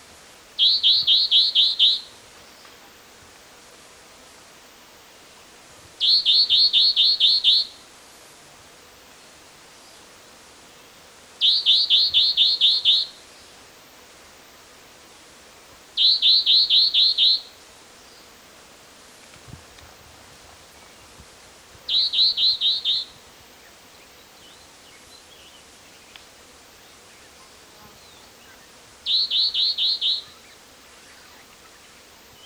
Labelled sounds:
Mangrove Vireo (Vireo pallens)
- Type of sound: song